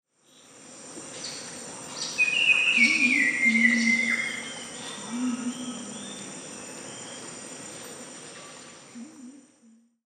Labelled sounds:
Black-sided Robin (Poecilodryas hypoleuca)
- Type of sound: song
- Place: near Malagufuk, Klasow Valley, Sorong, Papua Barat, Indonesia
- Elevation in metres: 100
- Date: 2019-08-17 08:30